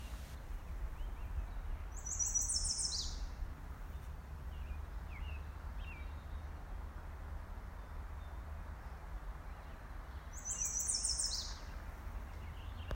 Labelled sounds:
American Yellow Warbler (Setophaga aestiva)
- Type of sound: song
- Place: Snoqualmie Wildlife Area - Stillwater Unit, United States
- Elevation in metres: 20
- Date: 2018-05-13 06:30
- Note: Recorded with iPhone Voice Memos, converted to mp3. No modifications to the recording